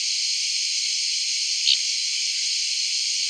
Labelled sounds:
Dickcissel (Spiza americana)
- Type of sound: nocturnal flight call
- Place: Tláhuac, Mexico City, Mexico
- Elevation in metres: 2200
- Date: 2020-09-01 23:30